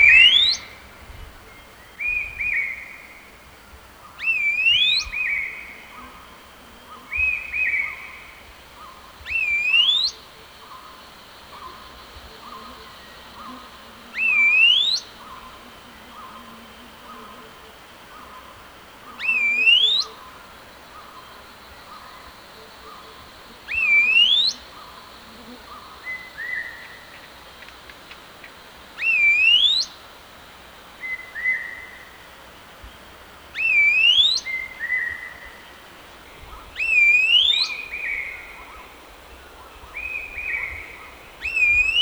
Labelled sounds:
Blue-winged Laughingthrush (Trochalopteron squamatum)